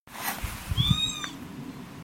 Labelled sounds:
Northern Lapwing (Vanellus vanellus)
- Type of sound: call
- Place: North Norfolk District, Norfolk, England, United Kingdom
- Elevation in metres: 10
- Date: 2017-01-29 13:30